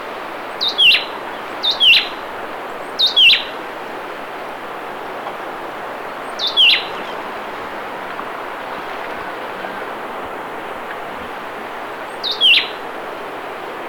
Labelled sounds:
Grey-breasted Wood Wren (Henicorhina leucophrys)
- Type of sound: song
- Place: Old Chiriboga Road, Pichincha, Ecuador
- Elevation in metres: 2450
- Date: 1998-03-08